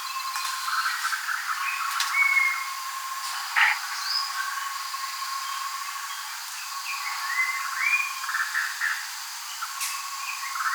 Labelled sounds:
Tanzanian Illadopsis (Illadopsis distans)
- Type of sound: song